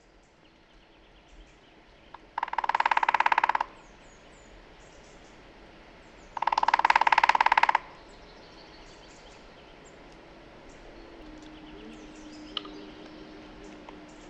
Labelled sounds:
Lesser Spotted Woodpecker (Dryobates minor)
- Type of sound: drumming
- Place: Arboretum Norr (near Umeå), Umeå Municipality, Västerbottens län, Sweden
- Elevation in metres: 20
- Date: 2024-04-12 09:00